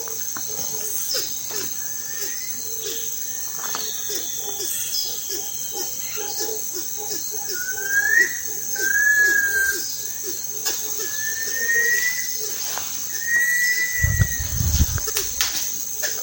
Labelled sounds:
Barred Puffbird (Nystalus radiatus)
- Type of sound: song